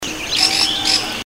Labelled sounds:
Cardinal Woodpecker (Dendropicos fuscescens)
- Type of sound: flight call
- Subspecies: sharpii
- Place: Cameroon Mankon Sacred Forest, Mankon, Cameroon
- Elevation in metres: 1300
- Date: 2012-04-03